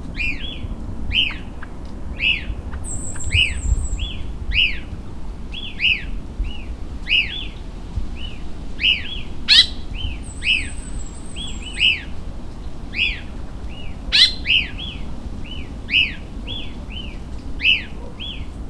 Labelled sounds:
White-crested Elaenia (Elaenia albiceps)
- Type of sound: song